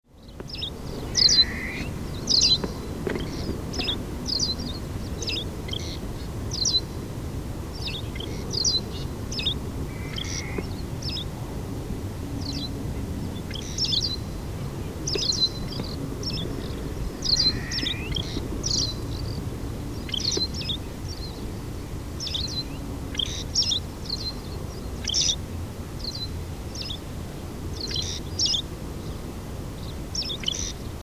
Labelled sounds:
Berthelot's Pipit (Anthus berthelotii)
- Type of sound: call
- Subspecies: berthelotii
- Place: Isla de Lanzarote (near Teguise), Las Palmas, Canary Islands, Spain
- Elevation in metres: 80
- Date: 2003-03-18 12:30